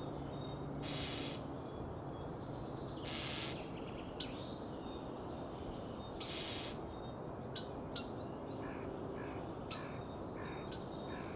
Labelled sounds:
Common Starling (Sturnus vulgaris)
- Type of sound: call